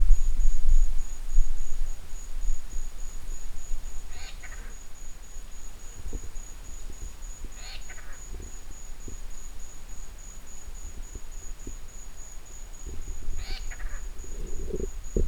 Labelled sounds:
Squirrel Cuckoo (Piaya cayana)
- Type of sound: song
- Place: Bela Vista de Minas, Minas Gerais, Brazil
- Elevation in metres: 700
- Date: 2015-07-12 16:00
- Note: ID 100% certain; filter: amplify; Atlantic semi-deciduous forest; 4m from the ground . Recorded with ZOOM H5n